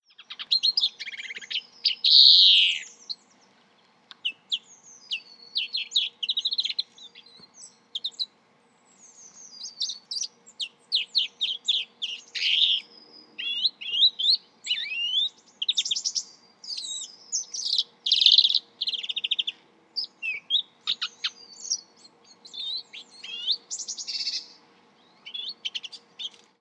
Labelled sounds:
European Greenfinch (Chloris chloris)
- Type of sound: song
- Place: Baggböle, Umeå, Västerbottens län, Sweden
- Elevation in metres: 10
- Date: 2022-03-07 09:00